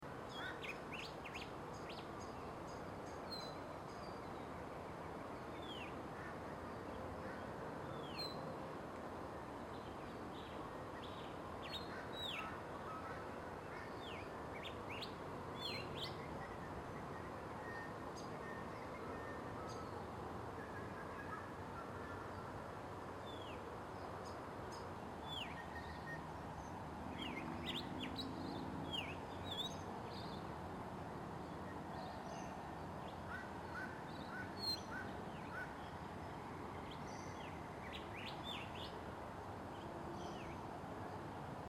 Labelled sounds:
Rufous Whistler (Pachycephala rufiventris)
- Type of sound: call
- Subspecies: rufiventris
- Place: Bilambil Heights, New South Wales, Australia
- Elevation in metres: 20
- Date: 2013-07-03 08:00
- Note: A bird calling from a tree